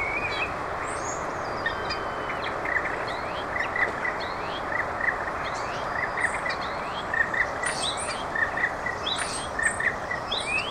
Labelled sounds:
Common Starling (Sturnus vulgaris)
- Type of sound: song